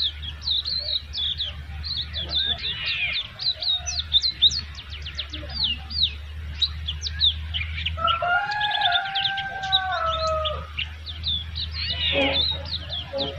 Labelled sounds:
Pale White-eye (Zosterops flavilateralis)